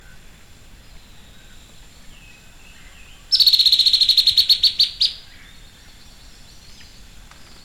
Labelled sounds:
Lesser Woodcreeper (Xiphorhynchus fuscus)
- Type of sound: call
- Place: Itanhaém, Sao Paulo, Brazil
- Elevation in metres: 0
- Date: 2004-08-12 09:45
- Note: ID certainty 90%. (Archiv. tape 336 side A track 4 seq. A)